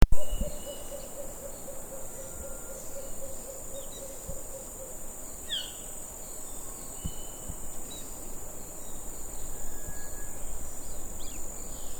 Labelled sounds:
Citrine White-eye (Zosterops semperi)
- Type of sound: call
- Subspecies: semperi
- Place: Honeymoon Beach Road, Peleliu, Palau
- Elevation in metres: 0
- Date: 2012-11-24 10:00
- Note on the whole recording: Soft calls belong to white-eye, flock of five individuals